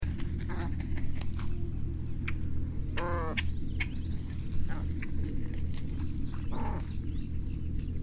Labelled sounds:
American White Ibis (Eudocimus albus)
- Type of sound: call
- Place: Ochopee, Collier County, Florida, United States
- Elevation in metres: 0
- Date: 2022-02-26 08:28